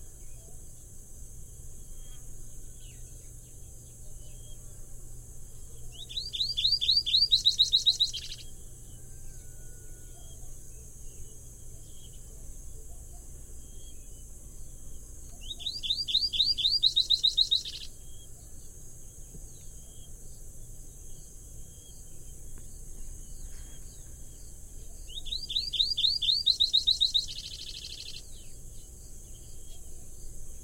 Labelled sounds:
Morelet's Seedeater (Sporophila morelleti)
- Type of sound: song